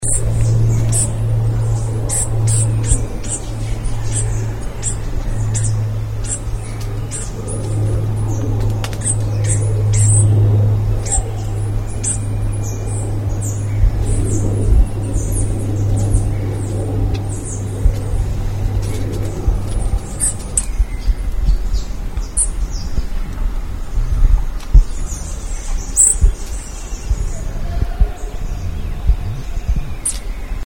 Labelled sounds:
Moustached Brushfinch (Atlapetes albofrenatus)
- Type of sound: call
- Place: Parque Natural Chicaque, Colombia
- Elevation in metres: 2500
- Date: 2008-12-26 08:00